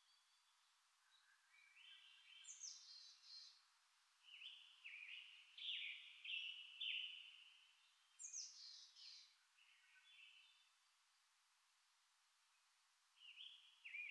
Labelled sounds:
Western Tanager (Piranga ludoviciana)
- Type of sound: song